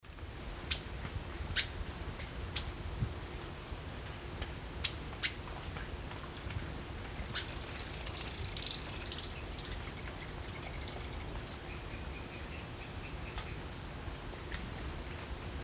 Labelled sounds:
Yellow-throated Bush Tanager (Chlorospingus flavigularis)
- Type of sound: call
- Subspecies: marginatus
- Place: Pichincha: ridge between Río Mindo and Río Nambillo, 3 km SE Mindo, Ecuador
- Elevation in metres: 1500
- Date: 2009-02-10 09:40